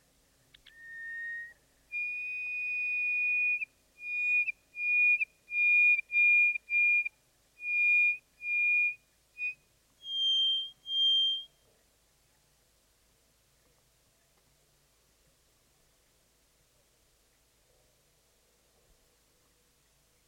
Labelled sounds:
Greater Hoopoe-Lark (Alaemon alaudipes)
- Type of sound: song